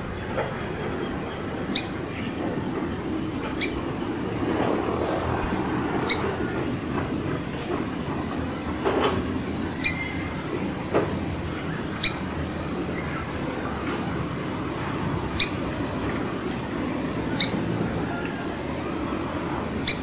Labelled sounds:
Golden Grosbeak (Pheucticus chrysogaster)
- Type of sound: alarm call